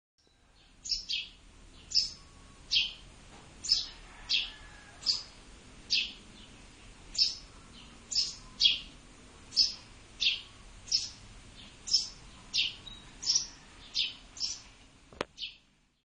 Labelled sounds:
Eurasian Tree Sparrow (Passer montanus)
- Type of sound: call
- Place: CPAC, Murcia, Negros Occidental, Western Visayas, Philippines
- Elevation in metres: 220
- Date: 2016-12-13 10:30